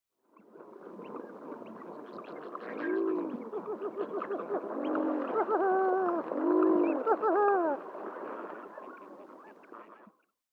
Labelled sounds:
Giant Coot (Fulica gigantea)
- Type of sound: call
- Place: Laguna near Lagunillas, Jujuy, Argentina
- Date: 2013-10-18 09:00